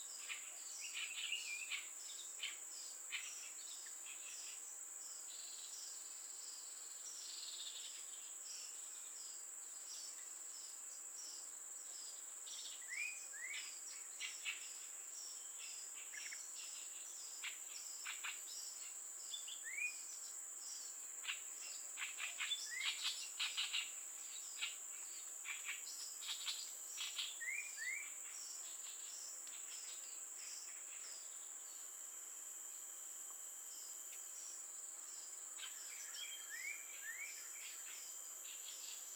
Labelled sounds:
Oriental Reed Warbler (Acrocephalus orientalis)
- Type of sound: song